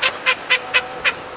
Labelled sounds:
Blue-winged Teal (Spatula discors)
- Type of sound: call
- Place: Leona Turnbull Birding Center, Port Aransas, Nueces, Texas, United States
- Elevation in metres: 0
- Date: 2010-11-27 17:00
- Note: Quacking calls. High pass filtering to remove some anthropogenic noise at 300K